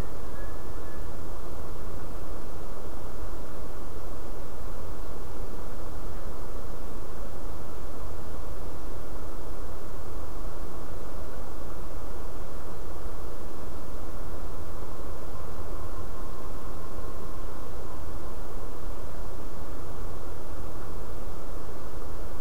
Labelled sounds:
Western Striolated Puffbird (Nystalus obamai)
- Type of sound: song